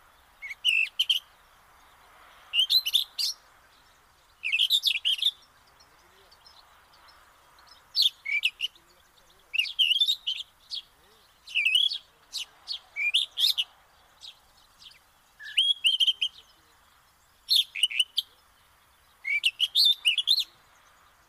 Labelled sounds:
Rufous-tailed Scrub Robin (Cercotrichas galactotes)
- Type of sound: song